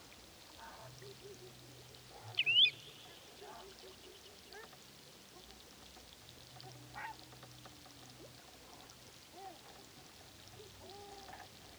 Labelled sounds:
Pacific Golden Plover (Pluvialis fulva)
- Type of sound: nocturnal flight call
- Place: Ögiy, Ulziit, Arkhangai, Mongolia
- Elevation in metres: 1300
- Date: 2022-09-09 06:00